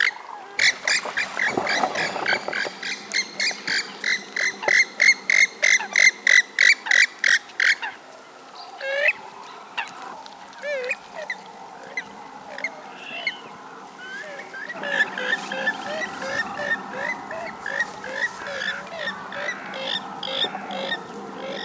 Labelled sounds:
Western Swamphen (Porphyrio porphyrio)